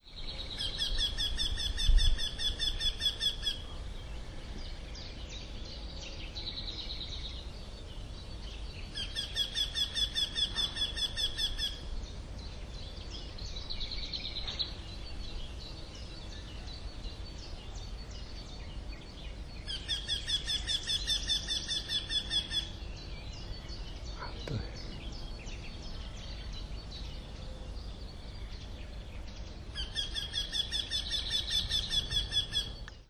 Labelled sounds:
Eurasian Wryneck (Jynx torquilla)
- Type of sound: song
- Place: Gmina Sośnie (near Cieszyn), Ostrów Wielkopolski County, Greater Poland Voivodeship, Poland
- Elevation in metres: 160
- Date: 2012-04-29 05:56